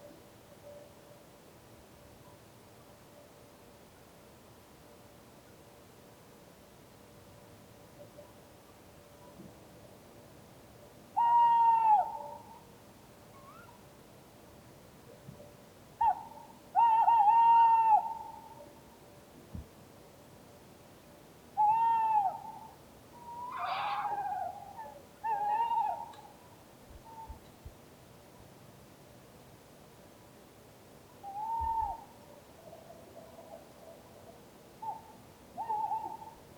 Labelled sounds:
Tawny Owl (Strix aluco)
- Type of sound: song